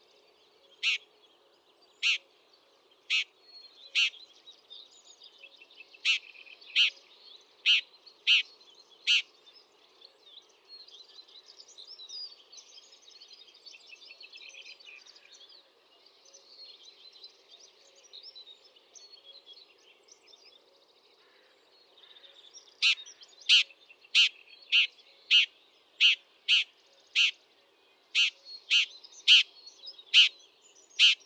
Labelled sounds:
Red-backed Shrike (Lanius collurio)
- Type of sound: call